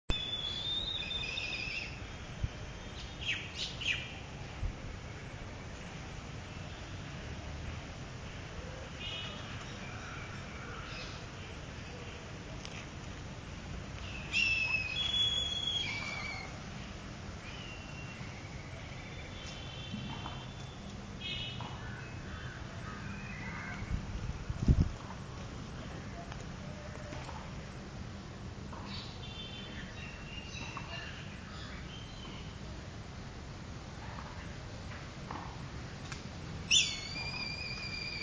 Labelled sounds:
Black Kite (Milvus migrans)
- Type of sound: call
- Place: Thiruvananthapuram, Thiruvananthapuram, Kerala, India
- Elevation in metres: 10
- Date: 2014-07-27
- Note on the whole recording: Black Kite (Milvus migrans) or Pariah Kite was spotted at the Golf Club while we were on our tree watching program. There were two birds and they exchanged same calls repeatedly